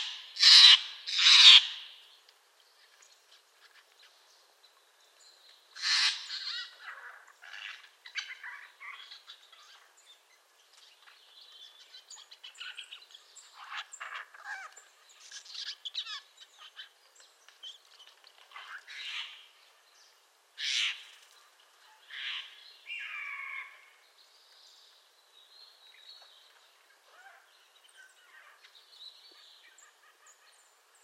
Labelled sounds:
Steller's Jay (Cyanocitta stelleri)
- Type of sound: call